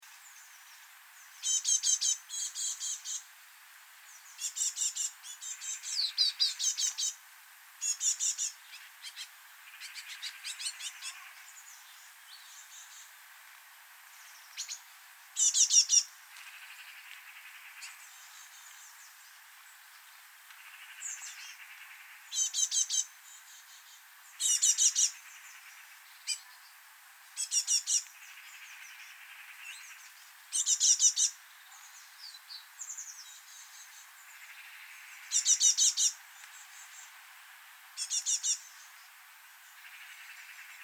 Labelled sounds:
Great Tit (Parus major)
- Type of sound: call
- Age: juvenile
- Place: Mława (near Mlawa), Mława County, Masovian Voivodeship, Poland
- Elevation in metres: 140
- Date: 2013-08-04 10:30
- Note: Young mixed forest on the outskirts of the city